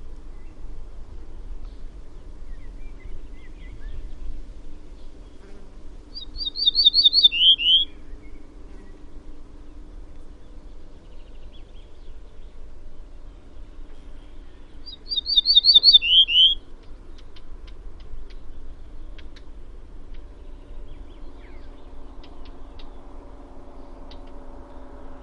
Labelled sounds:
Ortolan Bunting (Emberiza hortulana)
- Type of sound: song